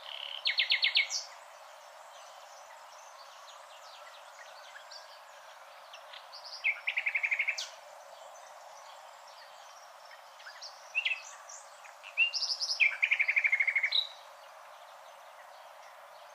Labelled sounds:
Common Nightingale (Luscinia megarhynchos)
- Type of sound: song